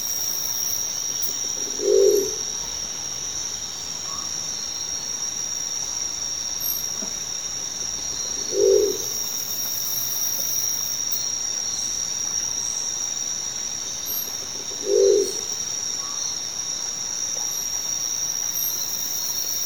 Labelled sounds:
Crested Owl (Lophostrix cristata)
- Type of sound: song
- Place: San Francisco, Antioquia (Reserva Río Claro), Colombia
- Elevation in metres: 320
- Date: 2018-06-29 05:20